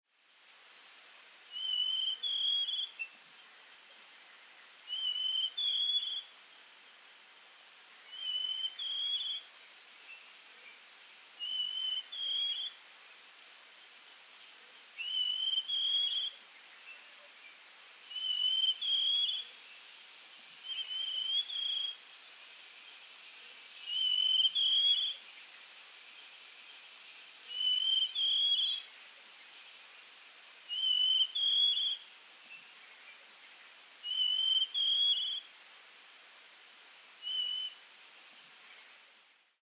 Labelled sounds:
Grey Tit-Flycatcher (Myioparus plumbeus)
- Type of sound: song
- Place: Sempaya, Semuliki National Park, Bundibugyo, Western Region, Uganda
- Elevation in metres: 700
- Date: 2015-03-08 18:12